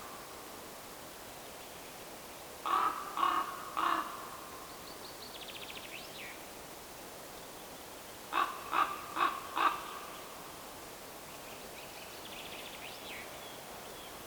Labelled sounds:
Northern Raven (Corvus corax)